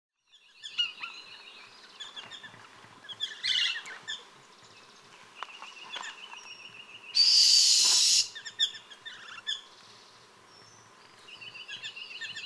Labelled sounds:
White-throated Laughingthrush (Pterorhinus albogularis)